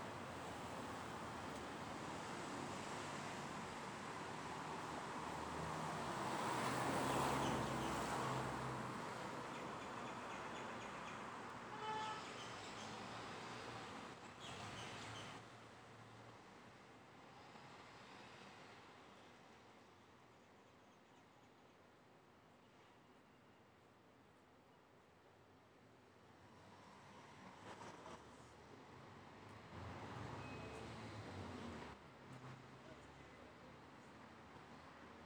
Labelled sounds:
Common Myna (Acridotheres tristis)
- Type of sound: song